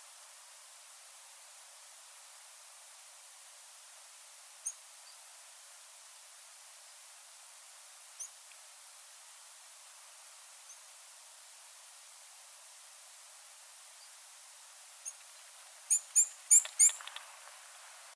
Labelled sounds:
Hooded Mountain Tanager (Buthraupis montana)
- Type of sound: call
- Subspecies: montana
- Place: Nor Yungas, La Paz Department, Bolivia
- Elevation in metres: 3200
- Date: 2001-09-19 12:00
- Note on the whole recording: Natural calls from a bird that was part of a mixed-species flock of tanagers and tyrants in temperate cloudforest. Sitting mostly 2-4m up in trees (5m canopy forest) with Chusquea mixed in